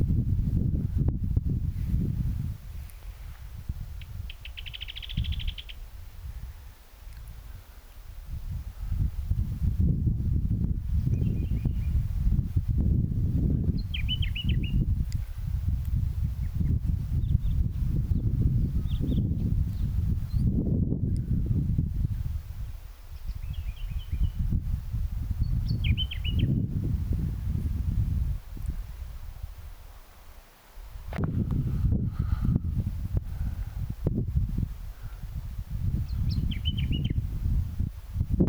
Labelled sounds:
Layard's Warbler (Curruca layardi)
- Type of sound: call
- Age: adult
- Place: Wooded hills, Sandymountpark, Fauresmith, Free State, South Africa
- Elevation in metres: 1500
- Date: 2022-09-13 08:30